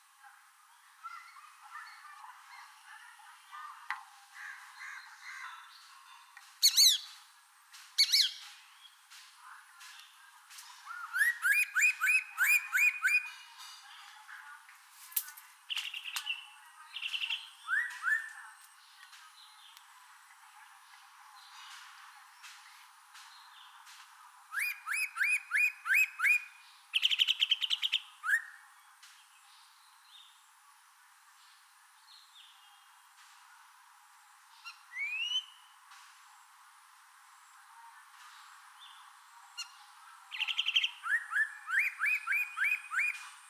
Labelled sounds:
White-bellied Drongo (Dicrurus caerulescens)